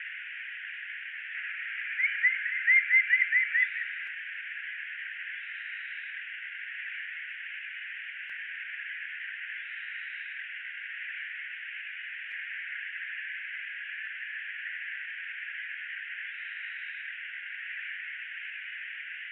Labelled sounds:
Iberian Green Woodpecker (Picus sharpei)
- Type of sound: call
- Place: Bajo Guadalentín (near Alhama de Murcia), Murcia, Region of Murcia, Spain
- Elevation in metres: 320
- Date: 2014-05-02 08:00